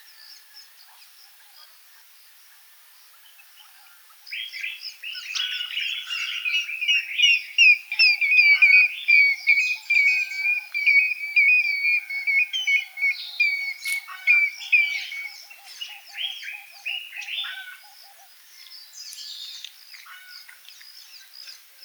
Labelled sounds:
African Grey Hornbill (Lophoceros nasutus)
- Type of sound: song
- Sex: male
- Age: adult
- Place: Brufut, Kombo North, West Coast Region, Gambia
- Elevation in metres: 20
- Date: 2020-02-11 07:39